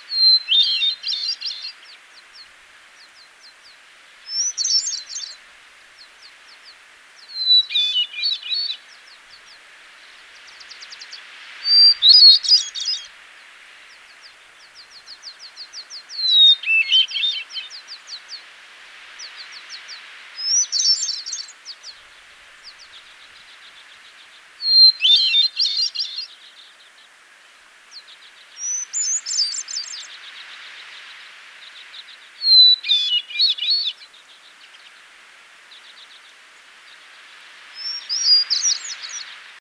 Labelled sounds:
Hermit Thrush (Catharus guttatus)
- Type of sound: song